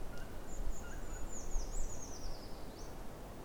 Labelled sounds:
Eurasian Treecreeper (Certhia familiaris)
- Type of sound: song
- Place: Suchý vrch, Starovodská dolina, Stará voda, Švedlár, Gelnica District, Košice Region, Slovakia
- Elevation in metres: 950
- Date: 2015-03-08 10:00
- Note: no modified, no filtering, mixed forest